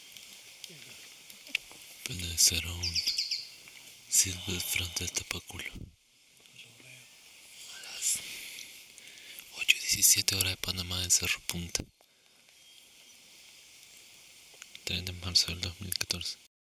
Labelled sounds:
Silvery-fronted Tapaculo (Scytalopus argentifrons)
- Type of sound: song